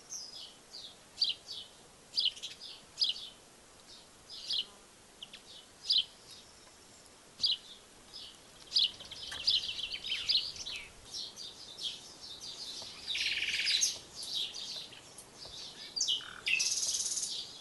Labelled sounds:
House Sparrow (Passer domesticus)